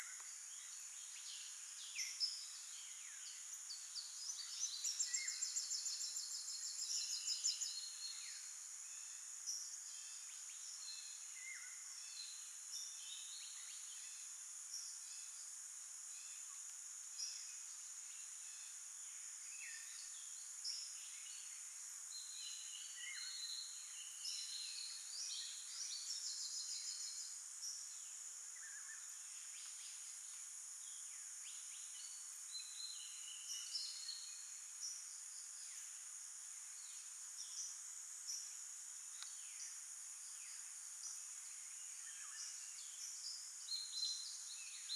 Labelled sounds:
Andaman Bulbul (Brachypodius fuscoflavescens)
- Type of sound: call
- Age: adult
- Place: Kalatang, South Andaman County, Andaman and Nicobar Islands, India
- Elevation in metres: 90
- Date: 2022-12-12 08:00